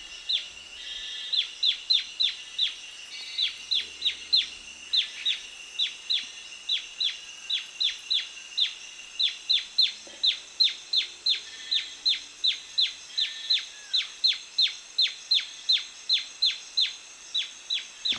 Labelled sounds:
Dot-winged Antwren (Microrhopias quixensis)